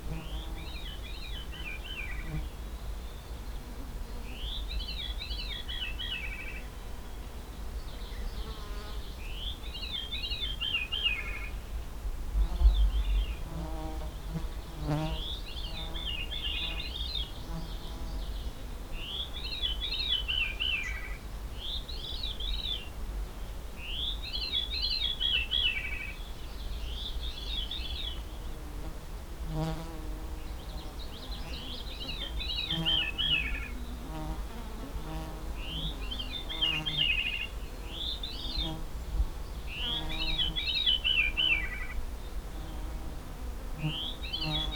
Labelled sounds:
Veery (Catharus fuscescens)